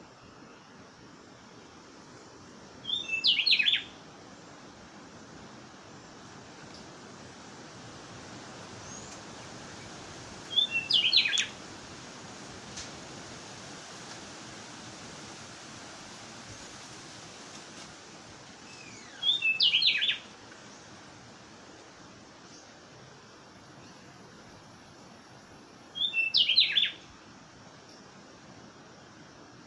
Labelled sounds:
Rufous-breasted Wren (Pheugopedius rutilus)
- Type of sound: song
- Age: adult
- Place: El Valle de Antón, Coclé Province, Panama
- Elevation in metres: 600
- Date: 2021-03-31 18:20
- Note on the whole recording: 25 songs of this in this unedited recording. Wind in background